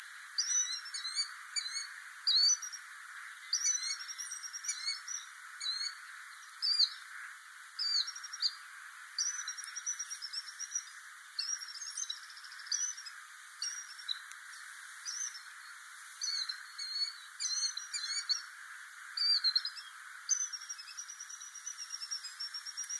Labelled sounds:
Killdeer (Charadrius vociferus)
- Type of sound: call
- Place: Yuma East Wetlands, Yuma, Arizona, United States
- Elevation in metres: 40
- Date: 2020-04-17 07:30